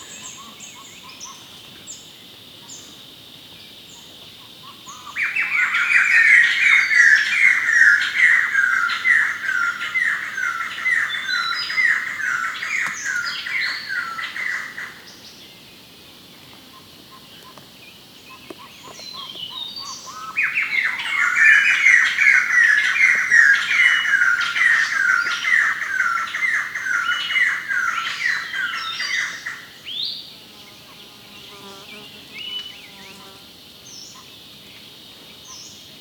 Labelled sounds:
Rufous-cheeked Laughingthrush (Garrulax castanotis)
- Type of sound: song
- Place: Sa Mu Pass, Hướng Phùng, Hướng Hóa, Quảng Trị, Vietnam
- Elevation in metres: 1000
- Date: 2023-03-12 07:49
- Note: Close views of a noisy group of 4 to 5 birds roaming through the bamboo